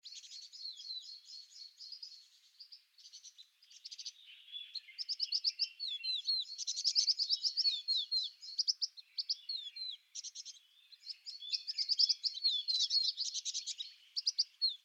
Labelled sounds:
Vinous-throated Parrotbill (Sinosuthora webbiana)
- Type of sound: call, song
- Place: Yexie, Songjiang, Shanghai, China
- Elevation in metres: 0
- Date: 2020-03-21 08:09